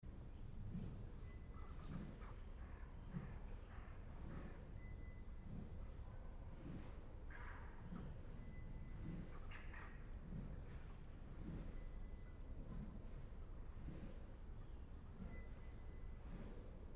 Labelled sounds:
Short-toed Treecreeper (Certhia brachydactyla)
- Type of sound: song
- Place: NSG Kirchheimer Wasen, Baden-Württemberg, Germany
- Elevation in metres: 180
- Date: 2014-02-16 10:00